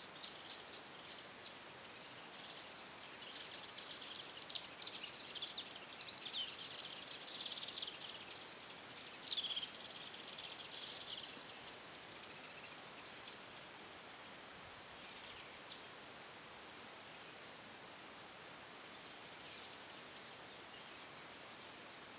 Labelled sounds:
Reunion Olive White-eye (Zosterops olivaceus)
- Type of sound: call